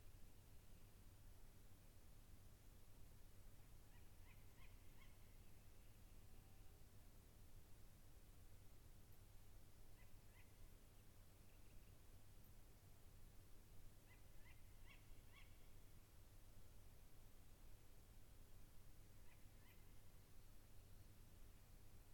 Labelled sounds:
Tawny Owl (Strix aluco)
- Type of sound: alarm call, nocturnal flight call
- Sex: female
- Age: adult
- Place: Coudray, Mayenne, Pays de la Loire, France
- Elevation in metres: 70
- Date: 2020-04-22 02:00